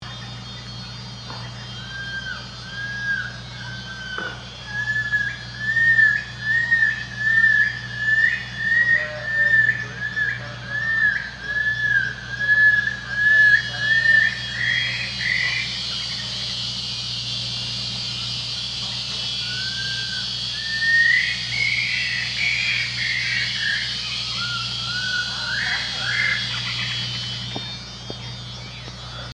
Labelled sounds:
Long-billed Woodcreeper (Nasica longirostris)
- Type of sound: song
- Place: Cristalino Jungle Lodge, Alta Floresta, Mato Grosso, Brazil
- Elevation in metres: 260
- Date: 2018-10-06 06:00
- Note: About 80ft away in igapo/terra firme forest border. Low pass filter to remove insect noise